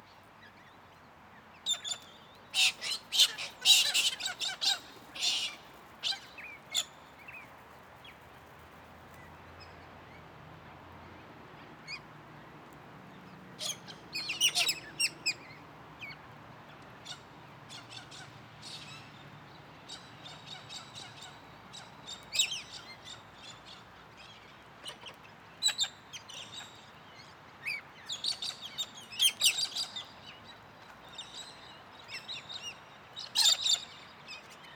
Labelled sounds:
Galah (Eolophus roseicapilla)
- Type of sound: call
- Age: adult
- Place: Semaphore Park, City of Charles Sturt, South Australia, Australia
- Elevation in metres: 0
- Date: 2022-09-30 09:30
- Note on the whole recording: High pass filter 250hrz to 12db Normalization -3db Coastal community playground . 10 focal birds calling while feeding on Norfolk Island Pines. At 0:06 seconds singing honeyeater is heard. Weather : fine and sunny with fairly cool temperatures around 11 degC